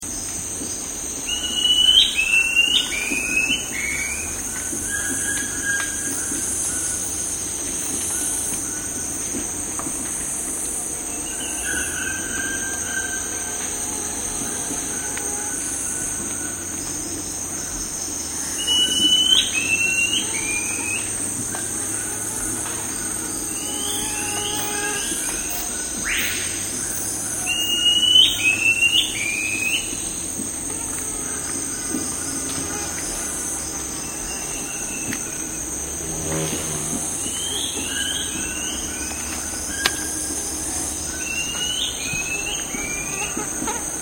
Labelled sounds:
White-throated Antbird (Oneillornis salvini)
- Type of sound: song
- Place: Sajta, Cochabamba, Bolivia
- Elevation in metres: 250
- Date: 1994-12-02 17:30
- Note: Two birds, one on each side of the (narrow) road